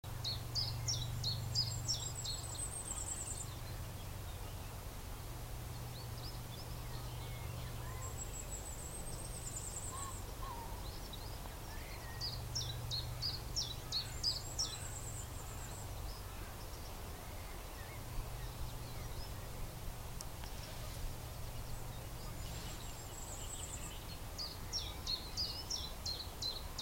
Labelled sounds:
Common Firecrest (Regulus ignicapilla)
- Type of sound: song
- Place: Herk-de-Stad, Limburg, Vlaanderen, Belgium
- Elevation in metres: 20
- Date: 2016-04-17 07:30